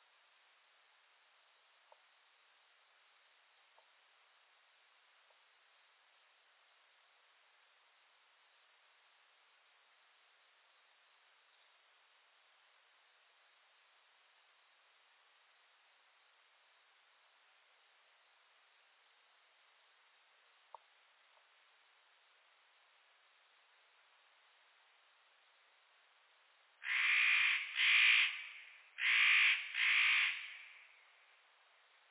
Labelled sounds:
Spotted Nutcracker (Nucifraga caryocatactes)
- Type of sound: call